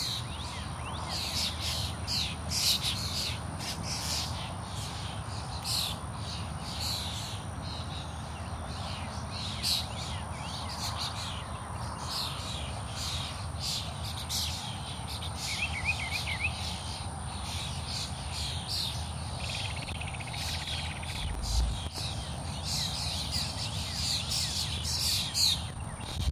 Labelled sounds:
Common Starling (Sturnus vulgaris)
- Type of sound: begging call